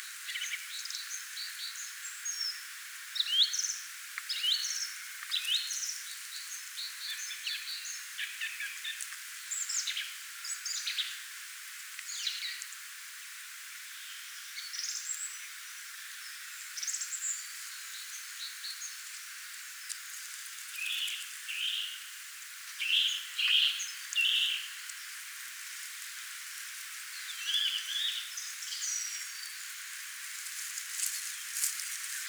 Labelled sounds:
Song Thrush (Turdus philomelos)
- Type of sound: song
- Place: Réserve Naturelle Ornithologique de Ploegsteert (near Comines-Warneton), Hainaut, Wallonia, Belgium
- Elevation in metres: 20
- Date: 2024-02-04 08:30